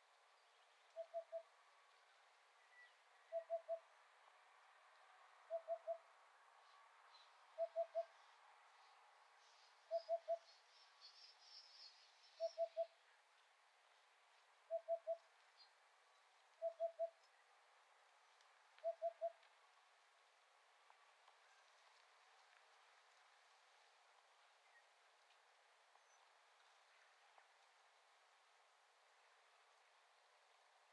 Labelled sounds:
Eurasian Hoopoe (Upupa epops)
- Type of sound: song